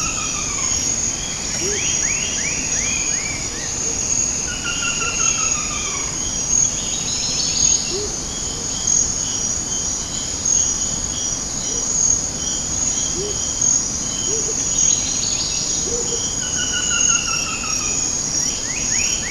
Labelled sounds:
Buff-throated Foliage-gleaner (Automolus ochrolaemus)
- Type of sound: song